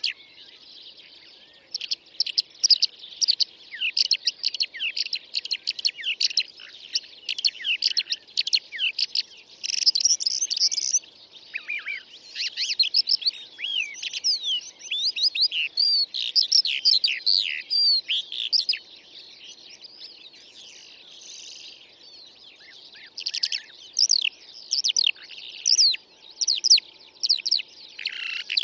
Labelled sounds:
Calandra Lark (Melanocorypha calandra)